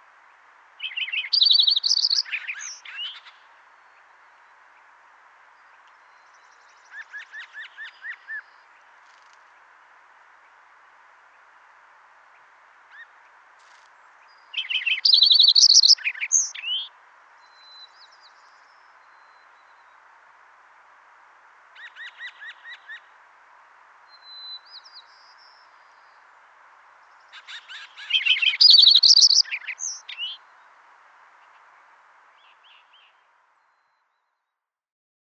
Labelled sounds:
Lincoln's Sparrow (Melospiza lincolnii)
- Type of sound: song